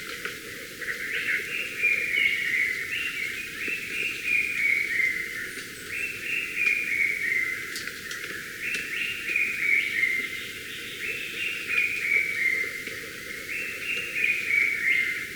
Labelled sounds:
Barred Long-tailed Cuckoo (Cercococcyx montanus)
- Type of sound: song